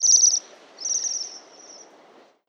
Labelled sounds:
Bohemian Waxwing (Bombycilla garrulus)
- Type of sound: call
- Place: Tavasten, Umeå Municipality, Västerbottens län, Sweden
- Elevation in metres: 10
- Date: 2021-10-28 11:00